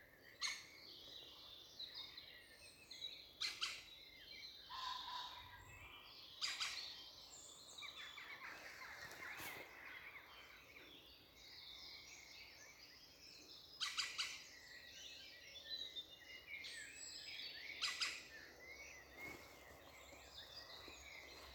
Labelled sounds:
European Green Woodpecker (Picus viridis)